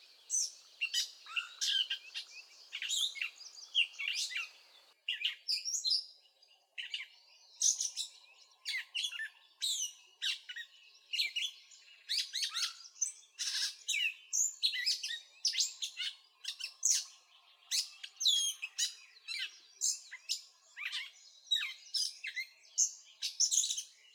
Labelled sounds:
Grey Catbird (Dumetella carolinensis)